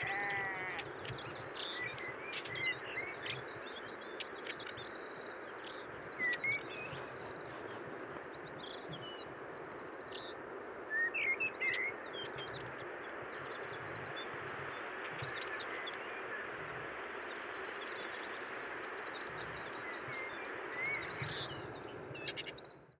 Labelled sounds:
Northern Wheatear (Oenanthe oenanthe)